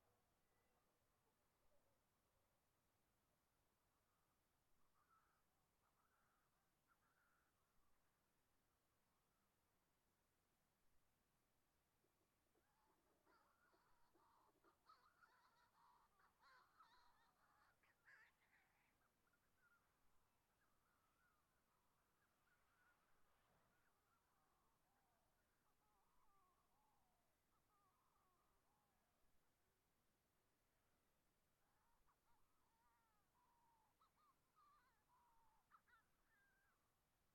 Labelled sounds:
Manx Shearwater (Puffinus puffinus)